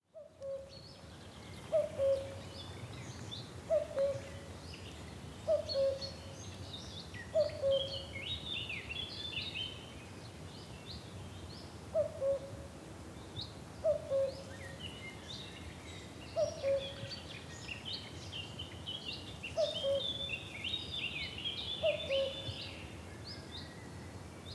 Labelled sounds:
Common Cuckoo (Cuculus canorus)
- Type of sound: call, song
- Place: Naturpark Stromberg-Heuchelberg, Baden-Württemberg, Germany
- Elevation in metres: 320
- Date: 2017-05-05 15:43
- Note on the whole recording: Finally takes off. Deciduous forest. High-pass filter 75 Hz 48 dB. Same bird as XC402396, XC402394